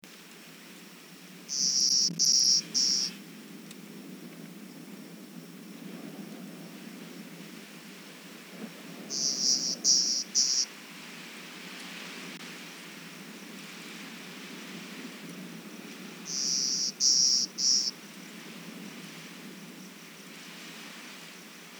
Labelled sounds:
Clay-colored Sparrow (Spizella pallida)
- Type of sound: song
- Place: Arrowwood NWR, Stutsman County, North Dakota, United States
- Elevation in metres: 480
- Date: 2017-05-28 11:55